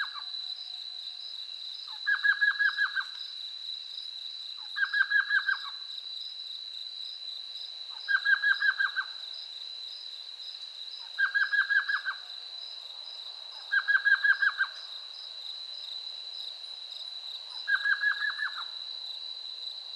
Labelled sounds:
Elf Owl (Micrathene whitneyi)